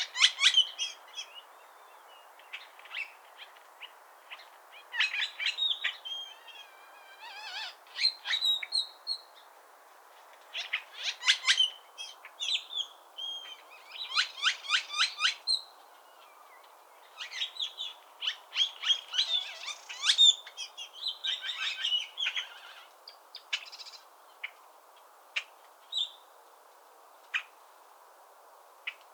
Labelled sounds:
Great-tailed Grackle (Quiscalus mexicanus)